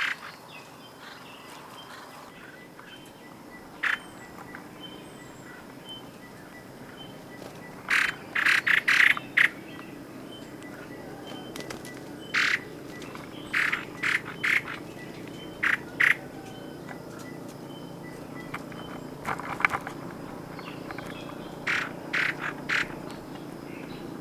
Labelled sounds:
Terrestrial Brownbul (Phyllastrephus terrestris)
- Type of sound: call